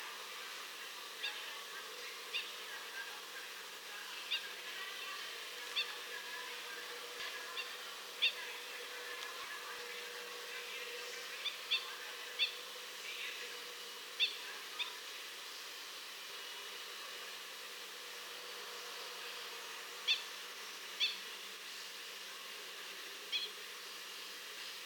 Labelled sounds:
Black-winged Stilt (Himantopus himantopus)
- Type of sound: nocturnal flight call
- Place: Plaça Vila VNG - Catalunya, Spain
- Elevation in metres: 20
- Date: 2022-05-16 04:10